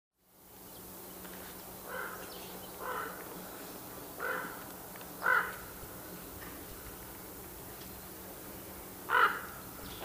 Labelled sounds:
Northern Raven (Corvus corax)
- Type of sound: flight call
- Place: Big Laguna Lake, Cleveland National Forest (near Mount Laguna), San Diego County, California, United States
- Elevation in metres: 1600
- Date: 2018-11-07 08:22